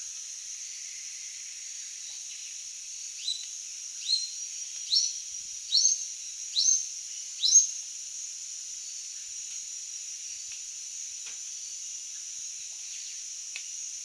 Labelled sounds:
Orange-eyed Flatbill (Tolmomyias traylori)
- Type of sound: song